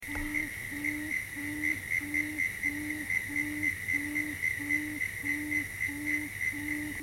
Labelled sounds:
Tawny Frogmouth (Podargus strigoides)
- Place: Murrays Beach, City of Lake Macquarie, New South Wales, Australia
- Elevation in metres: 70
- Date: 2021-04-09 20:00